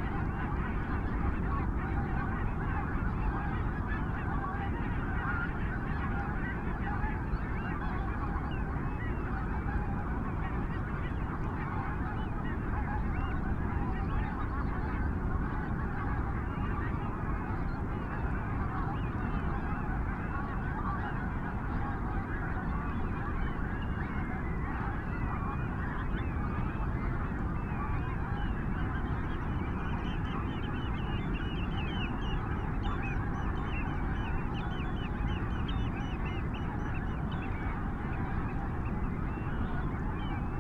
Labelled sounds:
Pink-footed Goose (Anser brachyrhynchus)